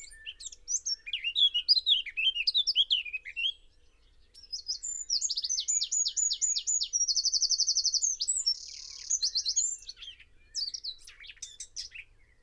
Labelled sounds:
Eurasian Blackcap (Sylvia atricapilla)